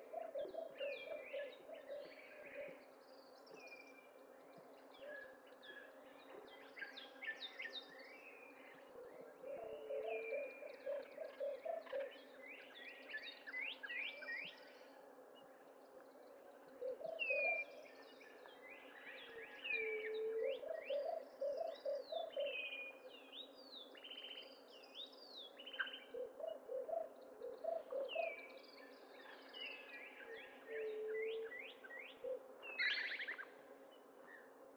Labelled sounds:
Russet-crowned Motmot (Momotus mexicanus)
- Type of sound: call